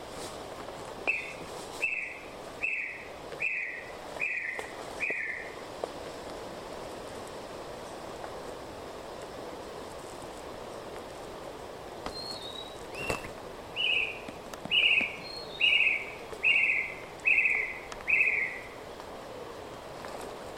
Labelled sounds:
Fan-tailed Cuckoo (Cacomantis flabelliformis)
- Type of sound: call
- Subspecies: pyrrophanus
- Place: Ouvea, New Caledonia, France
- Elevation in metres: 10
- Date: 2012-09-08 13:30
- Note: Very distinctive calls, quite unlike either nominate, excitus from New Guinea or simus from Fiji, clearly several species in this complex